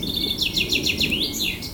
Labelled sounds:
Common Chaffinch (Fringilla coelebs)